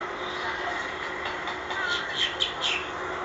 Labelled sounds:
Boat-tailed Grackle (Quiscalus major)
- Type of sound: song
- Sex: male
- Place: Federal Point (near Kure Beach), New Hanover, North Carolina, United States
- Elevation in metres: 0
- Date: 2000-10-15 14:00